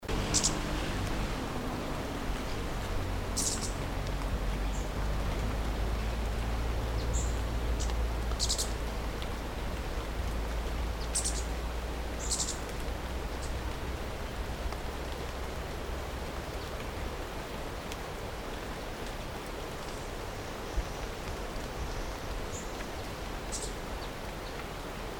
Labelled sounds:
Star-throated Antwren (Rhopias gularis)
- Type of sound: call
- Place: Parque Nacional Itatiaia (Hotel Simon), Rio de Janeiro, Brazil
- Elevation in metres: 1080
- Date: 2004-02-24